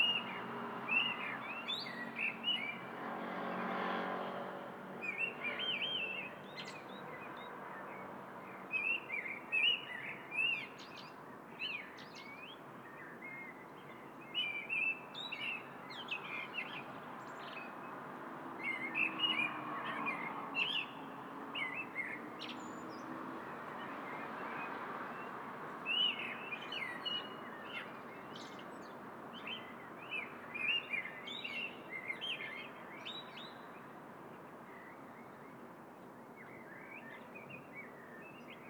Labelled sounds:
Common Blackbird (Turdus merula)
- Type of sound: song